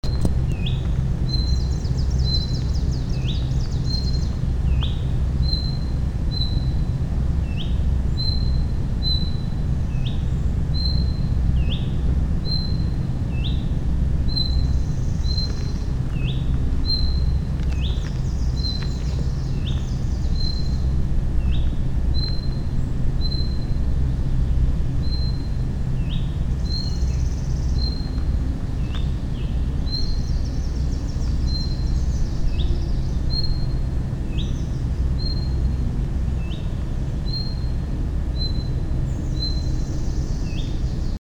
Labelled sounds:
Thrush Nightingale (Luscinia luscinia)
- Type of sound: alarm call
- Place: Ramenki (near Moskva), Moskva, Moscow, Russian Federation
- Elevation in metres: 150
- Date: 2018-06-19 11:00